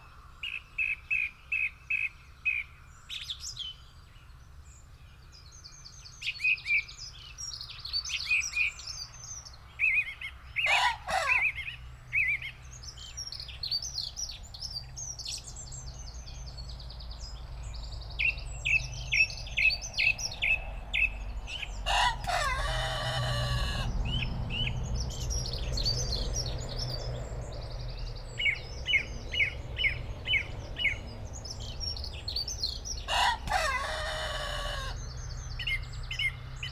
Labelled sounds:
Song Thrush (Turdus philomelos)
- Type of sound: song